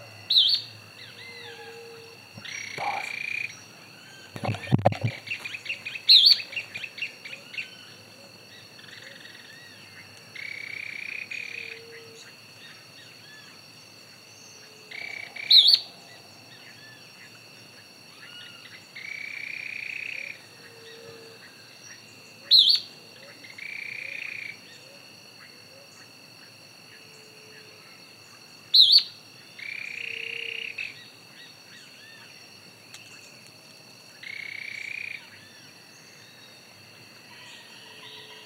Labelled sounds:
Yellow Tyrannulet (Capsiempis flaveola)